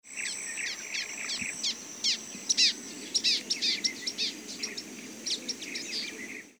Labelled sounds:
Common Waxbill (Estrilda astrild)
- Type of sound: call
- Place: Bushwillow Estate, Vaalkop Dam Nature Reserve, near Beestekraal, North West, South Africa
- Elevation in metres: 1000
- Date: 2016-01-02 07:30
- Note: A small party perched on some reeds, and then taking flight